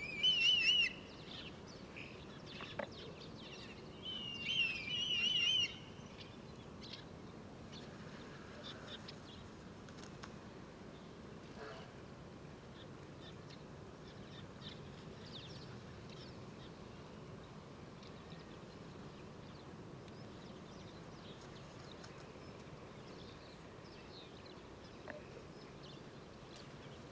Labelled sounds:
Red Kite (Milvus milvus)